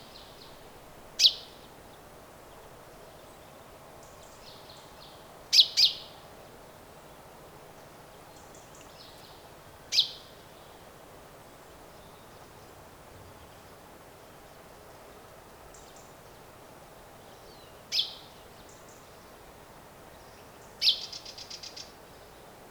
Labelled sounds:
Common Chaffinch (Fringilla coelebs)
- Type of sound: call, flight call
- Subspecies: spodiogenys
- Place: Forêt de Rafraf, Rafraf, Ras Jebel, Gouvernorat de Bizerte, Tunisia
- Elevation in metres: 40
- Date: 2015-11-12 08:15
- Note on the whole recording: Flight calls from 1:55 on. Brambling calls at 1:49 and 1:56